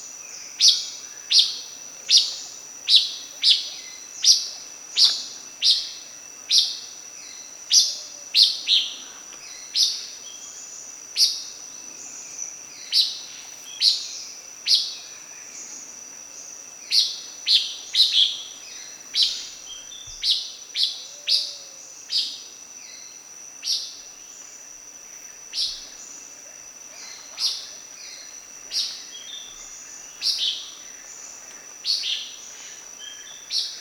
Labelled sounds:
Moustached Babbler (Malacopteron magnirostre)
- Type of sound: alarm call